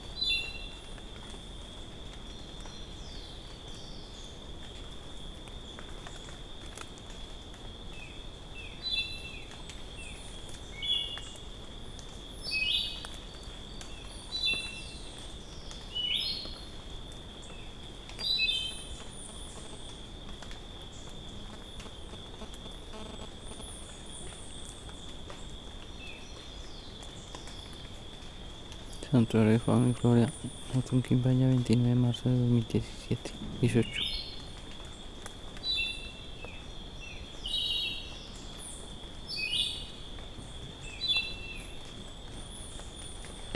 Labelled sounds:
Andean Solitaire (Myadestes ralloides)
- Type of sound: song